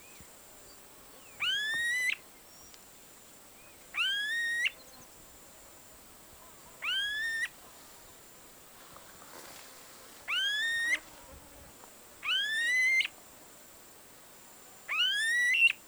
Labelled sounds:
Smooth-billed Ani (Crotophaga ani)
- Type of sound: alarm call